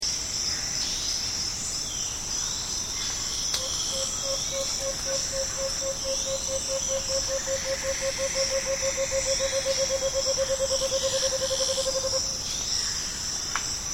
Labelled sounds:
Striated Antthrush (Chamaeza nobilis)
- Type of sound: song
- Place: Sachavacayoc Lodge, Tambopata, Peru
- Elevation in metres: 270
- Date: 2003-10-12 6:10
- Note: not full song